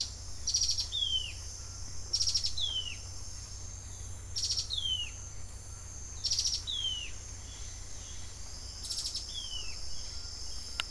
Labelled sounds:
Spot-winged Antbird (Myrmelastes leucostigma)
- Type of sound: call
- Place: Sinchichicta 2, Orellana, Ecuador
- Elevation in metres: 220
- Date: 2014-08-09 08:30